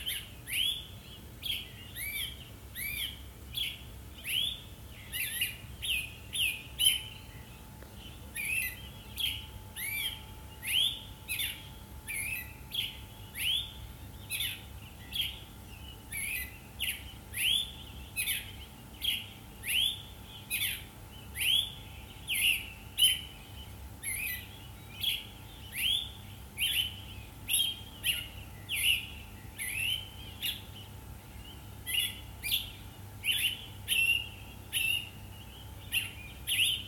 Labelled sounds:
Austral Thrush (Turdus falcklandii)
- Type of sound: song